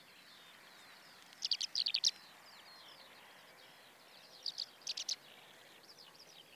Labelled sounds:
Greater Short-toed Lark (Calandrella brachydactyla)
- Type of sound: call
- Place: Bessaparski Hills, Pazardzhik, Bulgaria
- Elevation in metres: 290
- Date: 2022-05-05 08:33